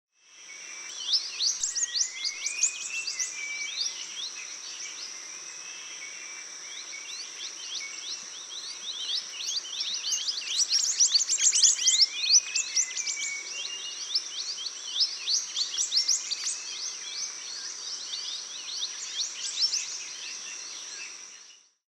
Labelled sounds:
Orange Minivet (Pericrocotus flammeus)
- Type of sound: call
- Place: Kudawa area, Sri Lanka
- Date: 2016-03-31 7:00